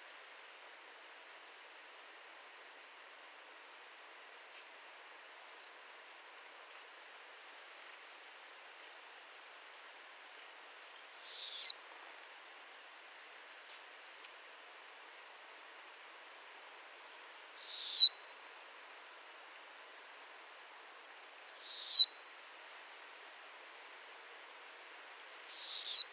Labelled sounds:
Chestnut-bellied Mountain Tanager (Dubusia castaneoventris)
- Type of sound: song